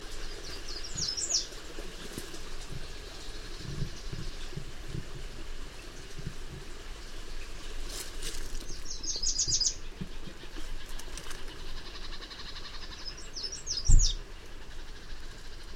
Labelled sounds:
Slate-throated Whitestart (Myioborus miniatus)
- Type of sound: song
- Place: San Pablo Etla, San Pablo Etla, Oaxaca, Mexico
- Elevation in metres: 1800
- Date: 2016-12-23 09:30
- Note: WILDTRONICS MONO AMLIFIED DR05 TWO BIRD PURSUIT IN BUSHES